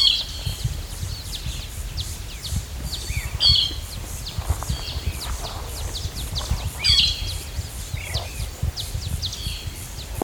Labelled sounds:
Andean Slaty Thrush (Turdus nigriceps)
- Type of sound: call